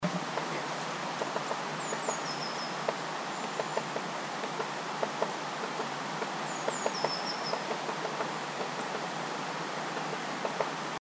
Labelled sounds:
Great Spotted Woodpecker (Dendrocopos major)
- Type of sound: drumming
- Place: Kloster Fürstenfeldbruck, Oberbayern, Bayern, Germany
- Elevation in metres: 500
- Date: 2018-01-15 14:30